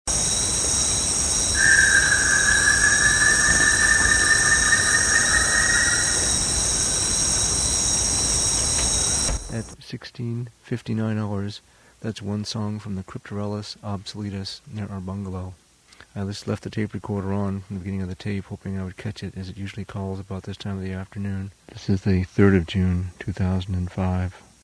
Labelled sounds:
Brown Tinamou (Crypturellus obsoletus)
- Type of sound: song
- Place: Heath River Wildlife Center, Rio Heath, La Paz, Bolivia
- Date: 2005-06-03 16:59